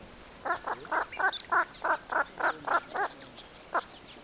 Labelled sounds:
Squacco Heron (Ardeola ralloides)
- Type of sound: call
- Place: Kilombero river (sailing on the river), near Ifakara bridge, Ulanga, Morogoro Region, Tanzania
- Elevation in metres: 245
- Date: 2019-06-29 12:19